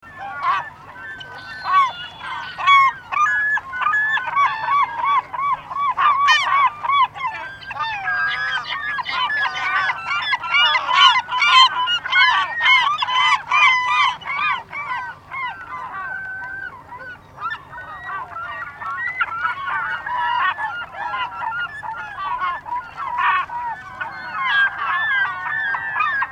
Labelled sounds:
Glaucous Gull (Larus hyperboreus)
- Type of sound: call
- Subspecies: barrovianus
- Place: Nome City Dump, Nome Census Area, Alaska, United States
- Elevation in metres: 50
- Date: 2013-05-22 11:00